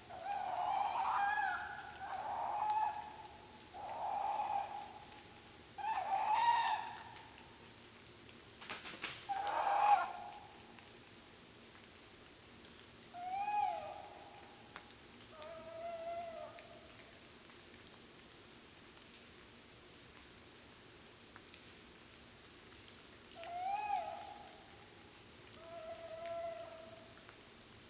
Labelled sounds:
Tawny Owl (Strix aluco)